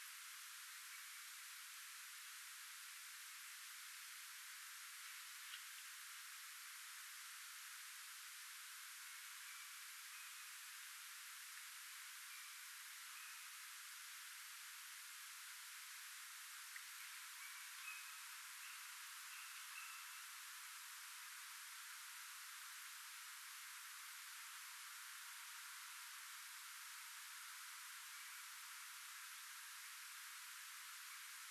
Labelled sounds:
Northern Goshawk (Accipiter gentilis)
- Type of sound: call